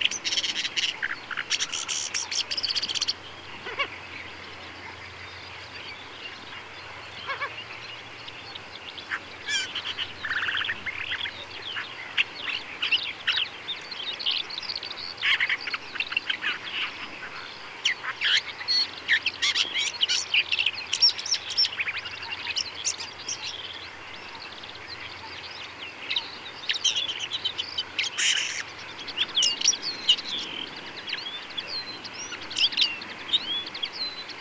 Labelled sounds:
Red-backed Shrike (Lanius collurio)
- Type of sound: song